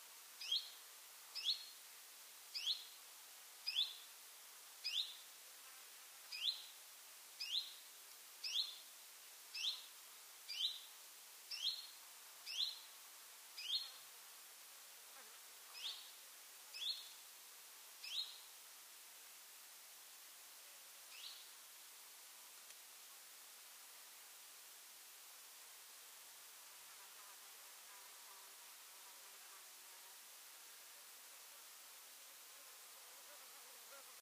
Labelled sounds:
Common Chiffchaff (Phylloscopus collybita)
- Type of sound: call